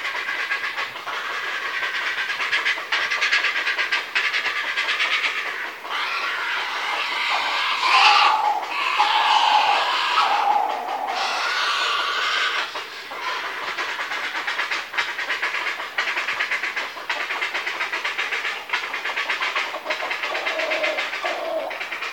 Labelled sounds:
Grey Heron (Ardea cinerea)
- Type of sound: call